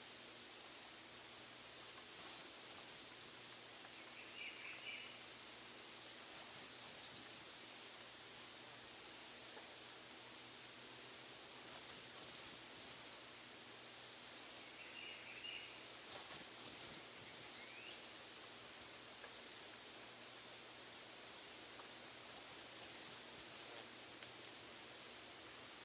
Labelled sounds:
Half-collared Sparrow (Arremon semitorquatus)
- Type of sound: song